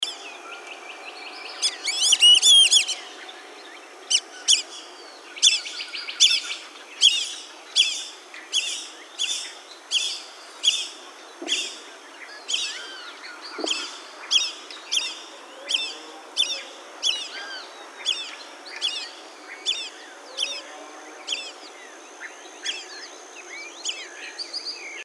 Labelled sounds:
Black-bellied Whistling Duck (Dendrocygna autumnalis)
- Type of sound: flight call
- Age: adult
- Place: La Paz, Departamento de La Paz, Honduras
- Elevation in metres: 600
- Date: 2020-07-25 08:00
- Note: Grabaciones realizadas en en el hotspot de eBird "lagunas de oxidación, La Paz" con una grabadora Olympus LS-P4 y un micrófono Sennheiser ME66/K6 con un windshield Auray WSS-2012. es un remanente de bosque seco secundario en un paisaje productivo